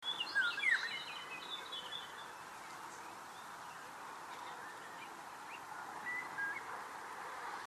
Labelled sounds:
Eurasian Golden Oriole (Oriolus oriolus)
- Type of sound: song
- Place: Handschuhsheimer Feld, (near Heidelberg), Baden-Württemberg, Germany
- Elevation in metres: 110
- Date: 2019-07-07 07:10